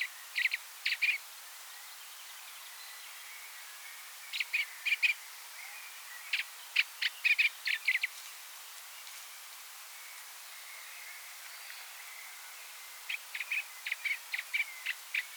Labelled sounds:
Eurasian Reed Warbler (Acrocephalus scirpaceus)